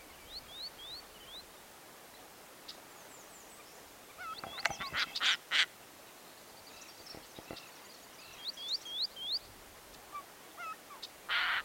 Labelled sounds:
Caspian Tern (Hydroprogne caspia)
- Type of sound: call